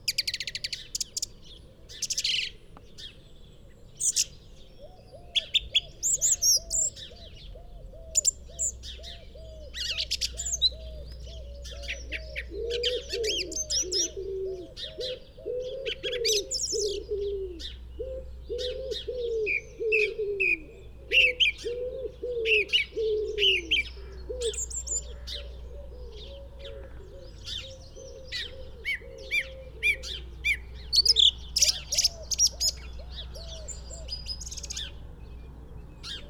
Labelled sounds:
Song Thrush (Turdus philomelos)
- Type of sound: song